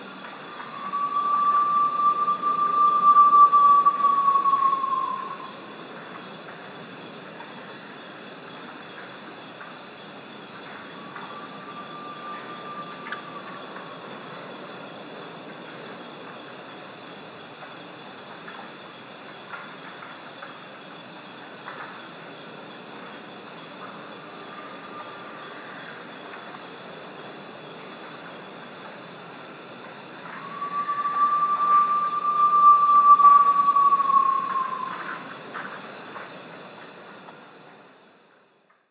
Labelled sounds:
Philippine Megapode (Megapodius cumingii)
- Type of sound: song